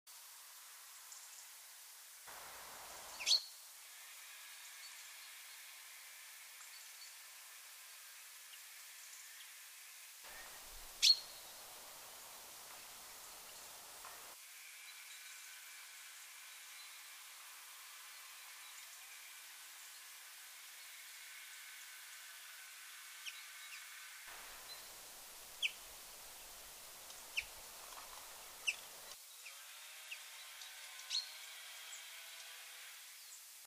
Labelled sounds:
Common Chaffinch (Fringilla coelebs)
- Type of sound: call
- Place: refugio de la serpiente, estepa, Sevilla, Andalucía, Spain
- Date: 2015-12-21